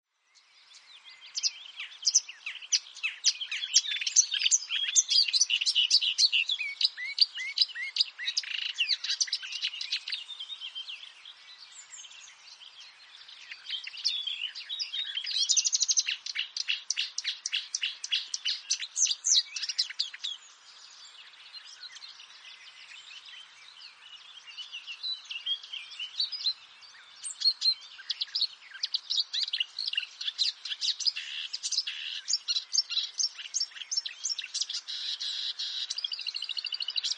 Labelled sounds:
Marsh Warbler (Acrocephalus palustris)
- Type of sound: song
- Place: Tilburg, Tilburg, Noord-Brabant, Netherlands
- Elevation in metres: 20
- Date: 2019-05-25 09:00